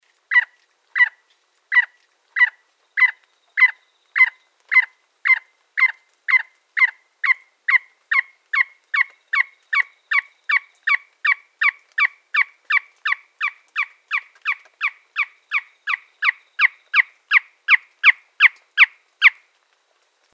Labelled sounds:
Rufous-vented Tapaculo (Scytalopus femoralis)
- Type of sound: song
- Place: Peru Paty Trail, Huanuco, Peru
- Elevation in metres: 2200
- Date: 2009-12-09 10:00